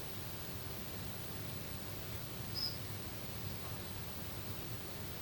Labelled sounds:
Eurasian Coot (Fulica atra)
- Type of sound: nocturnal flight call
- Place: Szczucin, Małopolskie, Poland
- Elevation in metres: 170
- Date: 2021-08-11 03:30